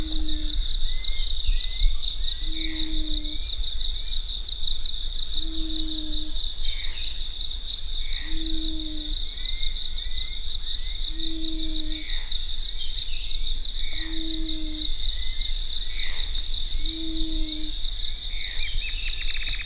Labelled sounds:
Ruddy Quail-Dove (Geotrygon montana)
- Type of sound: song
- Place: Macarani, Bahia, Brazil
- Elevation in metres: 320
- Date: 2016-09-17 05:30